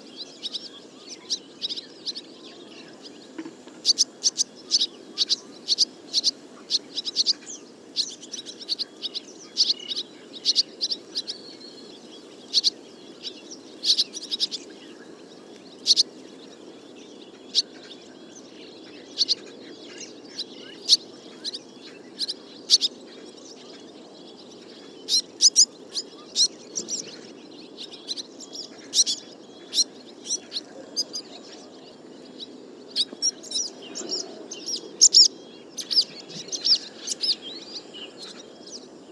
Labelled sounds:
Barn Swallow (Hirundo rustica)